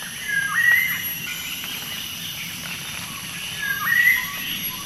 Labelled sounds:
Dark-throated Oriole (Oriolus xanthonotus)
- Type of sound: song
- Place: Taman Negara, Pahang, Malaysia
- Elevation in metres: 100
- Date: 2013-09-10 09:00